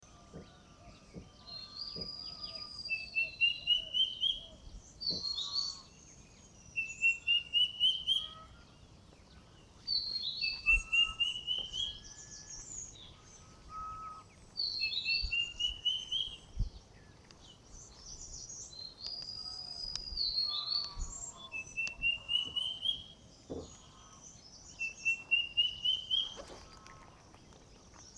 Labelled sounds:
Fork-tailed Drongo-Cuckoo (Surniculus dicruroides)
- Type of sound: call
- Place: Tashiding, West Sikkim, India
- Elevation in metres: 1400
- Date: 2016-05-07 08:04